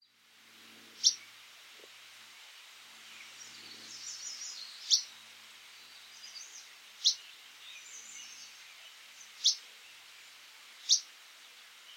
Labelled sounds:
Least Flycatcher (Empidonax minimus)
- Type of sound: call, song
- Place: Newton Reservoir, Newton, Cache County, United States
- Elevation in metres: 1500
- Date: 2014-06-19 18:06
- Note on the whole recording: Recording starts with a long string of calls; songs start later, at about 0:41. Vagrant, not expected at this location. Probably the same individual in XC181248. This is not the same individual as XC182947. eBird checklist